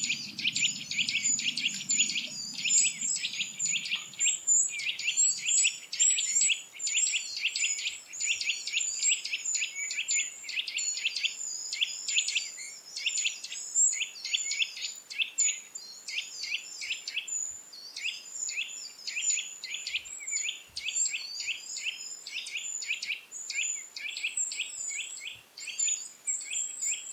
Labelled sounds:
Eurasian Nuthatch (Sitta europaea)